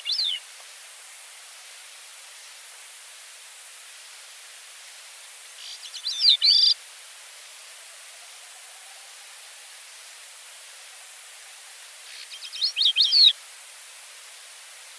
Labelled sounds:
Grey-cheeked Thrush (Catharus minimus)
- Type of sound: song